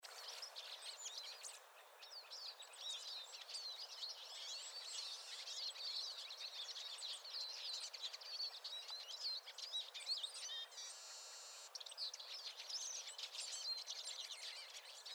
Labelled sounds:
Eurasian Siskin (Spinus spinus)
- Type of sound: song
- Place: Naturpark Stromberg-Heuchelberg, Baden-Württemberg, Germany
- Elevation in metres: 360
- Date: 2014-02-08
- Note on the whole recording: Several Siskins singing and feeding in treetops. Mixed forest. Late morning